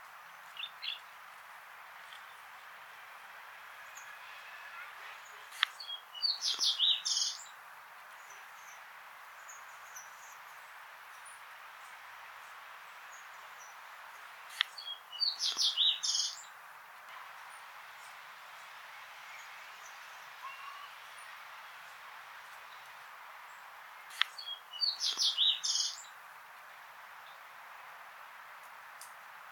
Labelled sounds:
Sooty Fox Sparrow (Passerella unalaschcensis)
- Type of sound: call